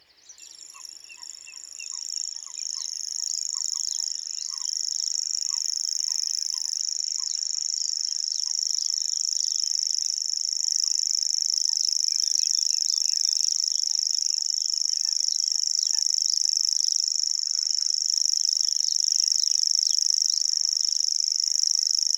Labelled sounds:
Common Grasshopper Warbler (Locustella naevia)
- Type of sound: song
- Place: Hensies, Hainaut, Région wallonne, Belgium
- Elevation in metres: 20
- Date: 2014-05-04 07:30